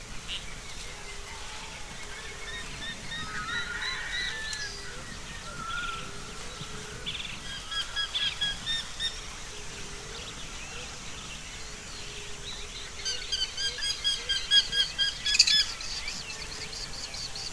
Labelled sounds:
Bat Falcon (Falco rufigularis)
- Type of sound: call